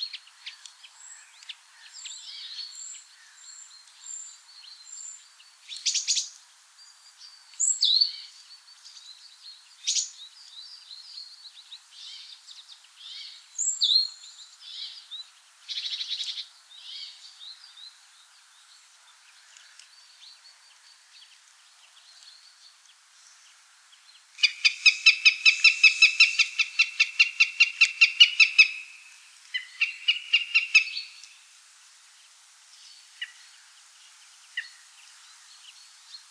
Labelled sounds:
Northern Goshawk (Accipiter gentilis)